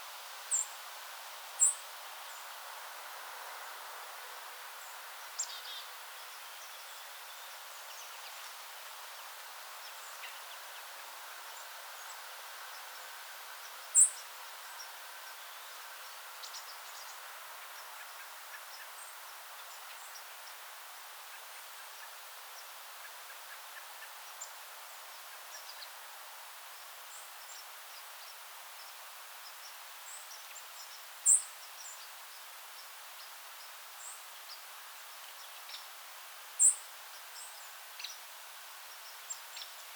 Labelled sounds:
Red Fox Sparrow (Passerella iliaca)
- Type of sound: flight call